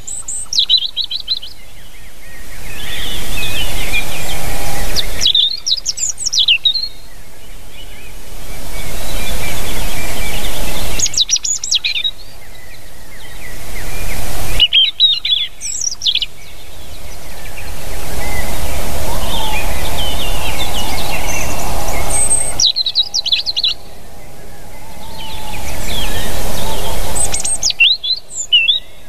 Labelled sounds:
European Robin (Erithacus rubecula)
- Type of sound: song